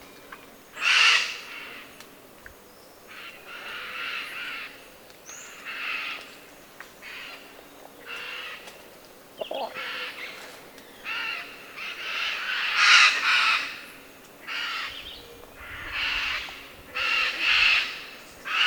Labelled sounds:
Chestnut-fronted Macaw (Ara severus)
- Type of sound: flight call